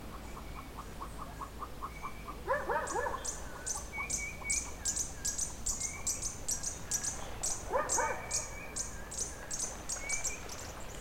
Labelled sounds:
Sparkling Violetear (Colibri coruscans)
- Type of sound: song
- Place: Hostal Xieti, Vereda Guáquira, Lago de Tota (5.553, -72.950) - Tota, Boyacá, Colombia
- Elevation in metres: 3020
- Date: 2020-06-22 07:50
- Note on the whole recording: Various individuals, active vocalisations from the start of recordings that day (7:50 am). They kept singing continuously for more than 30 minutes